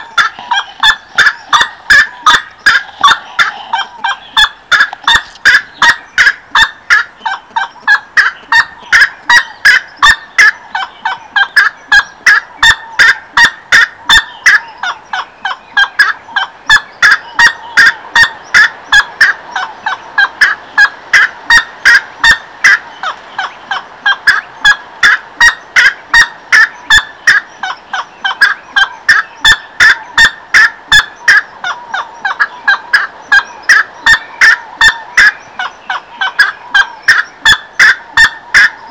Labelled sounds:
Grey-cowled Wood Rail (Aramides cajaneus)
- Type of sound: aberrant
- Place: Taratara, Venezuela
- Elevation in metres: 40
- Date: 2020-09-11 11:00